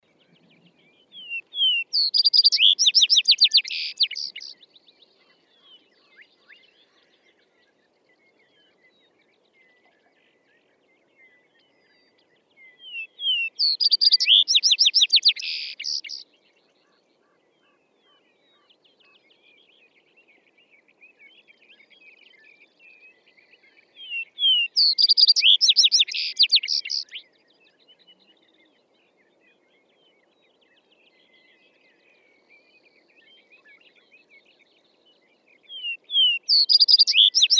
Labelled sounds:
Vesper Sparrow (Pooecetes gramineus)
- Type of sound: song
- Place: FR74, Elko County, Nevada, United States
- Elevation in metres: 2000
- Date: 2019-06-11 06:03
- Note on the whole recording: same individual as in XC482286